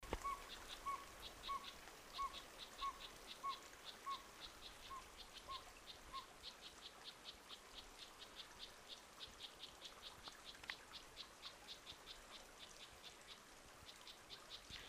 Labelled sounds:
Mountain Pygmy Owl (Glaucidium gnoma)
- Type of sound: call
- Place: Cave Canyon Trail, Santa Cruz County, Arizona, United States
- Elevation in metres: 1800
- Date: 2016-04-13 09:30
- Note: A "Brown-throated" House Wren was unfortunately scolding this owl during the entire recording